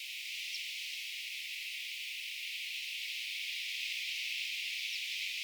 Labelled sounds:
Citrine Wagtail (Motacilla citreola)
- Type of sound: call
- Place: Baikal Ringing Station, Tankhoy, Irkutsk, Russian Federation
- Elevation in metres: 440
- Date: 2018-05-22 07:06